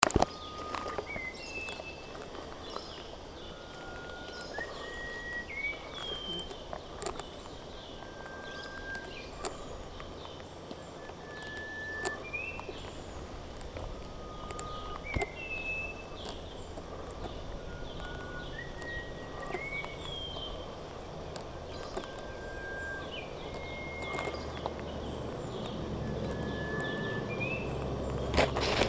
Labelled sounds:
Bougainville Bush Warbler (Horornis haddeni)
- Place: Panguna, Bougainville Island, Solomon Islands, Papua New Guinea
- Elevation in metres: 900
- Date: 2011-08-25
- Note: Very close but kept in deep cover